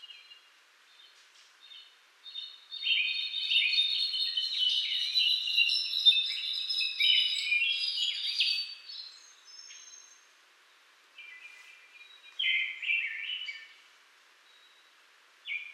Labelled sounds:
Black Thrush (Turdus infuscatus)
- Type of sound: song